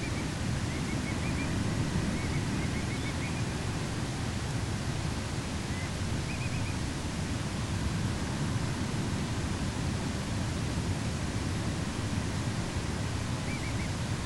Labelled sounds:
Eurasian Whimbrel (Numenius phaeopus)
- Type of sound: nocturnal flight call